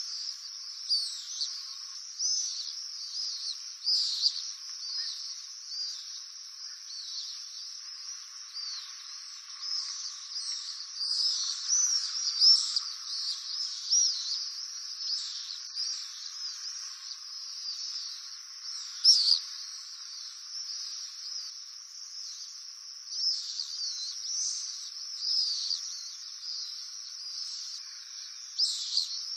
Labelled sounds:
Pallid Swift (Apus pallidus)
- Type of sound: flight call